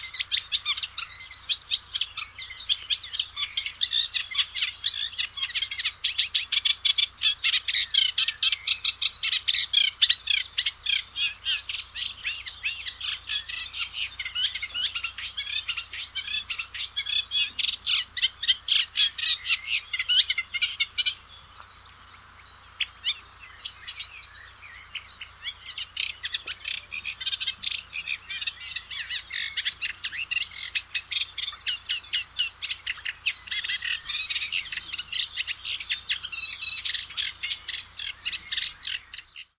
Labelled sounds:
Eurasian Reed Warbler (Acrocephalus scirpaceus)
- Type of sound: song